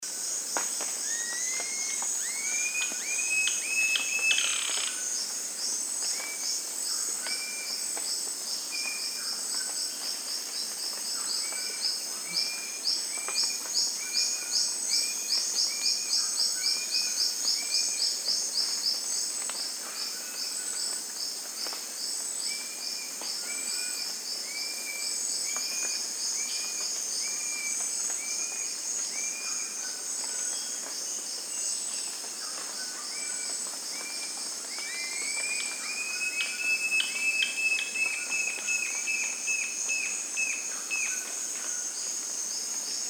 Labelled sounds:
Yellow-billed Jacamar (Galbula albirostris)
- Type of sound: call, song
- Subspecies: chalcocephala
- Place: Shiripuno Amazon Lodge, Huaorani reserve, border of Orellana and Pastaza, Ecuador
- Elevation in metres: 220
- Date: 2008-02-15 09:36
- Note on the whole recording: Male, response to playback